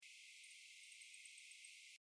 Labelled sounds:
Dark-eyed Junco (Junco hyemalis)
- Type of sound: flight call, nocturnal flight call
- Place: United States Caroline New York Nocturnal Flight Call Recording Station, United States
- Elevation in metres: 420
- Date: 2013-04-24 00:00
- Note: Nocturnal flight calls recorded between midnight and 5 AM. This recording is of a single Slate-colored (Dark-eyed) Junco